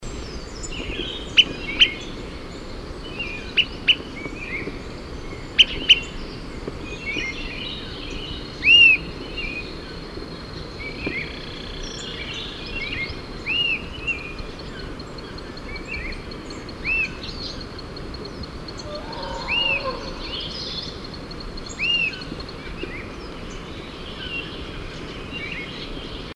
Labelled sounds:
Smoke-colored Pewee (Contopus fumigatus)
- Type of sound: call, song
- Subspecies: zarumae
- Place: El Oro: Reserva Buenaventura 9 km WNW Piñas, Ecuador
- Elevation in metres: 900
- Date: 1991-11-16 05:55